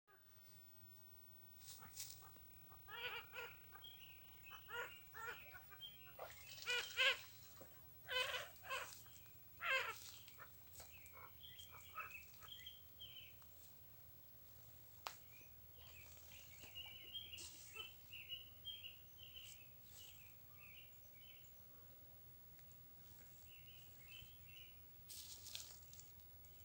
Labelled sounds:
Bufflehead (Bucephala albeola)
- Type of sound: call
- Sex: female
- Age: adult
- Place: Selwyn (near Ennismore), Peterborough County, Ontario, Canada
- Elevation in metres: 260
- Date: 2020-04-06 09:00
- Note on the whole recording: 5 males chasing 1 female, female calling